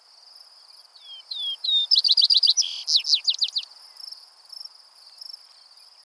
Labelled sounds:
Vesper Sparrow (Pooecetes gramineus)
- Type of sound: song
- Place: Longmont, Boulder County, Colorado, United States
- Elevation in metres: 1700
- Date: 2018-05-31 07:45
- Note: A Vesper Sparrow singing from a trailside shrub in the prairie